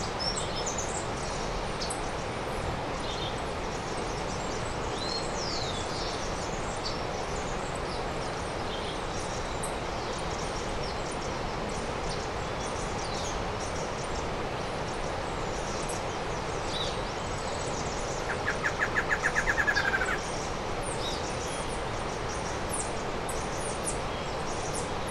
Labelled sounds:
Bar-crested Antshrike (Thamnophilus multistriatus)
- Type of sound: song